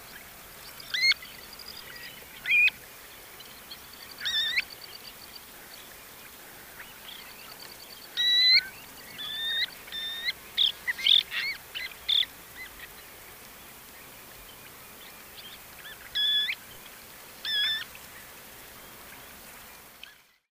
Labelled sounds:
Baird's Sandpiper (Calidris bairdii)